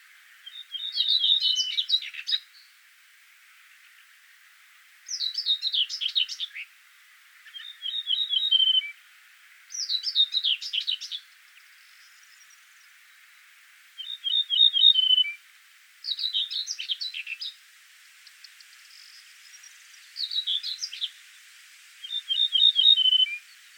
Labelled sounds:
Ortolan Bunting (Emberiza hortulana)
- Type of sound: song